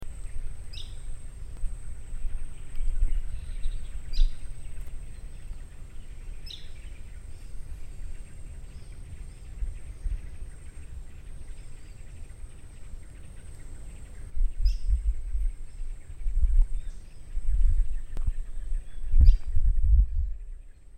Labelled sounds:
Indonesian Honeyeater (Lichmera limbata)
- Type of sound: call
- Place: Serangan island (south), Bali, Indonesia
- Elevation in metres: 0
- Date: 2016-09-23 10:00
- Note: contact call ; trees and bushes near mangrove area